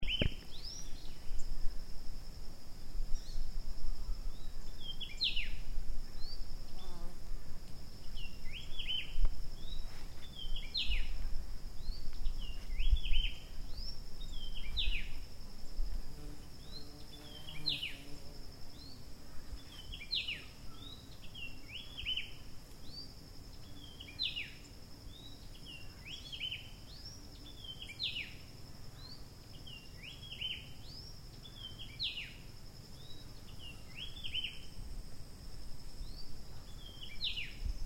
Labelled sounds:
Russet-capped Tesia (Tesia everetti)
- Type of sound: song
- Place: Kisol, Flores, Indonesia
- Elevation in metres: 220
- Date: 2015-10-01 08:30